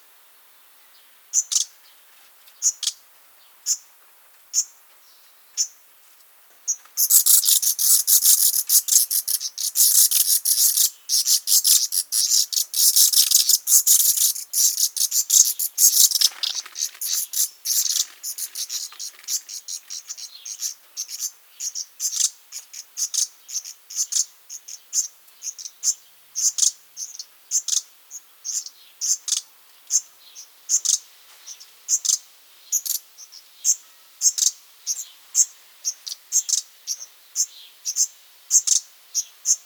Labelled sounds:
Black Redstart (Phoenicurus ochruros)
- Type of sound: begging call, song
- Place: Kirchstr. Hagenheim/Hofstetten, near Landsberg, Oberbayern, Bayern, Germany
- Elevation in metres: 700
- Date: 2016-06-29 15:21
- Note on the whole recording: A warm day. The nestlings soon will be fully fledged. The nest is hidden on a house-beam, where we put a nesting box for birds, breeding in half-caves. In the background an adult is singing